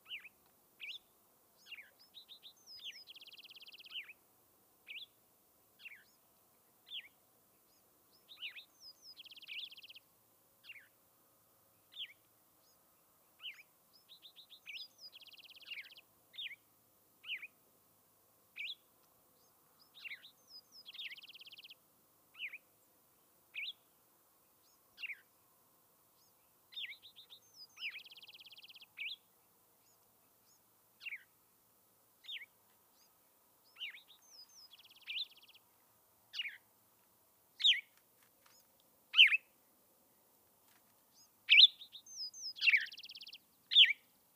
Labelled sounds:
Grey Vireo (Vireo vicinior)
- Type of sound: song